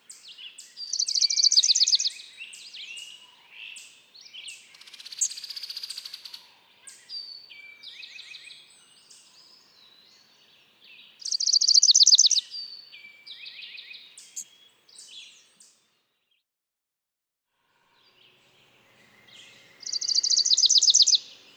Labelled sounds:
Cerulean Warbler (Setophaga cerulea)